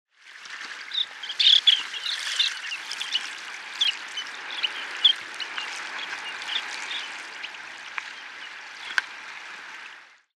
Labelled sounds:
Baird's Sandpiper (Calidris bairdii)
- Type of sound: call
- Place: Laguna Verde, Porvenir, XII Región, Chile
- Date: 2018-12-11 14:00